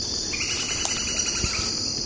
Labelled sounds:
Hook-billed Kite (Chondrohierax uncinatus)
- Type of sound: call
- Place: Orellana, Ecuador
- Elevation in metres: 280
- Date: 2014-12-05 07:30
- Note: Photos of the record, a pair